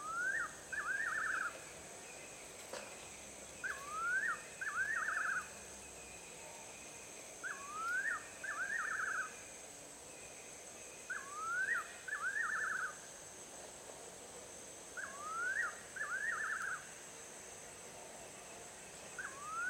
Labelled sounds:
Fiery-necked Nightjar (Caprimulgus pectoralis)
- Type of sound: song